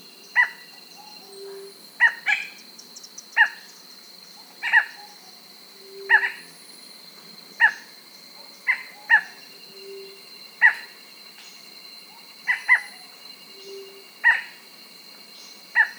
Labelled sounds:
Barred Forest Falcon (Micrastur ruficollis)
- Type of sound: call